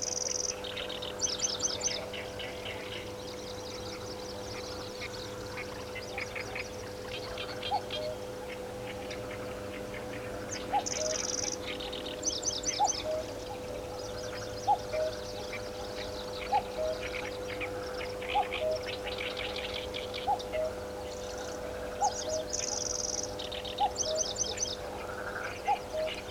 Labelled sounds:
Pallas's Grasshopper Warbler (Helopsaltes certhiola)
- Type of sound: song